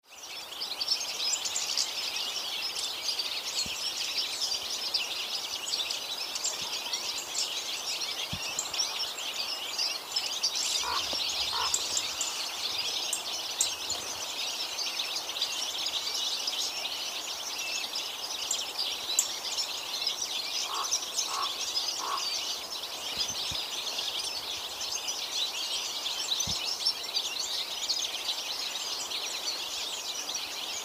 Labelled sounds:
European Goldfinch (Carduelis carduelis)
- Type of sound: call
- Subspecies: carduelis
- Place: Łomianki (near Łomianki Dolne), Warsaw West County, Mazowieckie, Poland
- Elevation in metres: 80
- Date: 2009-10-18 13:00
- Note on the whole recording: Flock about 120 birds